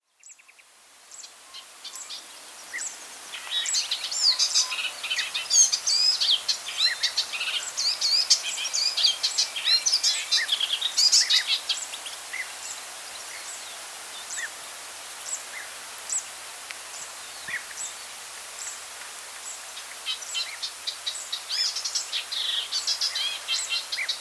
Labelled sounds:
Western Olivaceous Warbler (Iduna opaca)
- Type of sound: song
- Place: La Janda, Spain
- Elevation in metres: 10
- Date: 2019-04-21 13:30